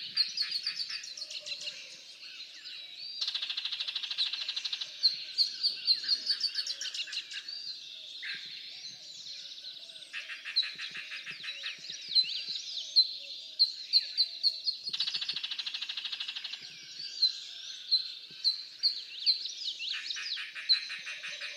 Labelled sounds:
Abert's Towhee (Melozone aberti)